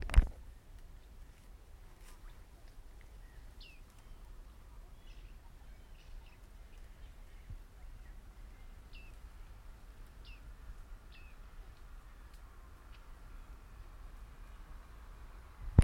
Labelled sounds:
Bearded Reedling (Panurus biarmicus)
- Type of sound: call
- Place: Gmina Milicz, milicki, Województwo dolnośląskie, Poland
- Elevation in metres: 100
- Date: 2019-07-31 18:30